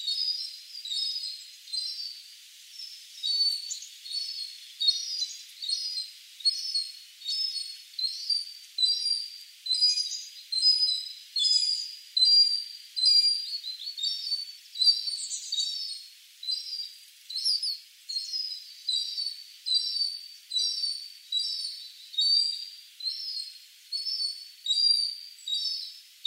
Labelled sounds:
Lesser Black-backed Gull (Larus fuscus)
- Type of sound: begging call